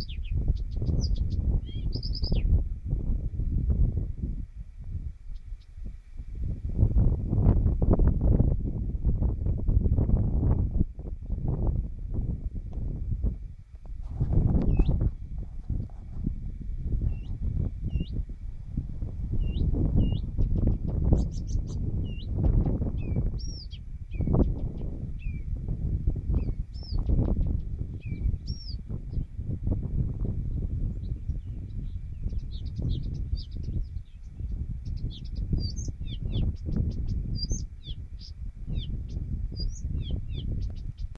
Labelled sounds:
Blyth's Reed Warbler (Acrocephalus dumetorum)
- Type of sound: song